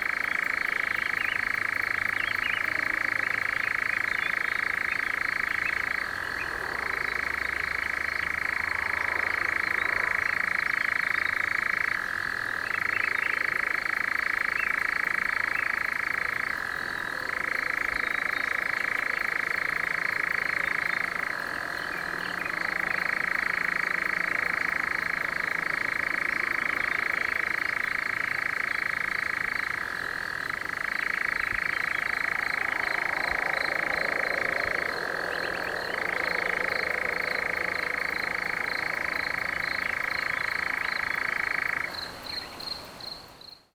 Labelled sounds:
European Nightjar (Caprimulgus europaeus)
- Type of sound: song